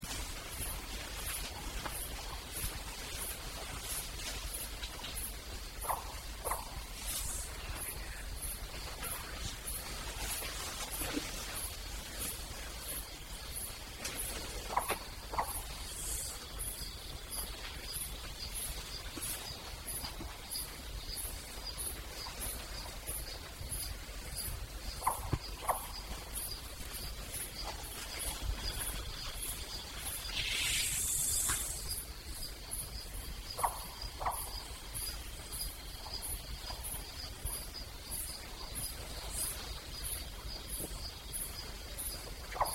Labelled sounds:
Cinnabar Boobook (Ninox ios)
- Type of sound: song
- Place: Gunung Ambon, Sulawesi, Indonesia
- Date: 2006-09-11 20:00
- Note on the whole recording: several birds singing to each other 1hr after dark